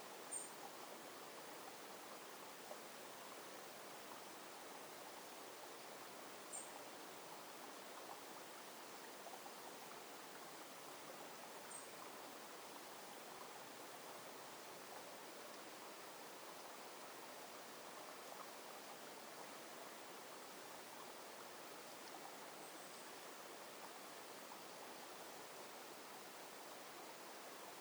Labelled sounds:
European Robin (Erithacus rubecula)
- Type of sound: call